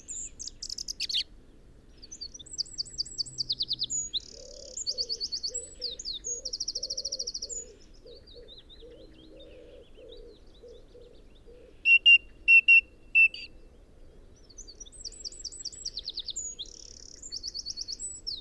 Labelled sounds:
Song Thrush (Turdus philomelos)
- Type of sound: song